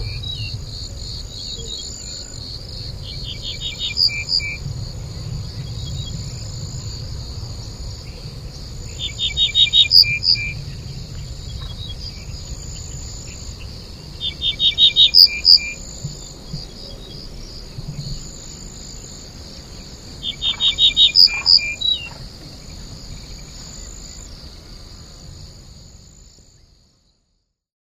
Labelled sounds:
Ortolan Bunting (Emberiza hortulana)
- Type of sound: song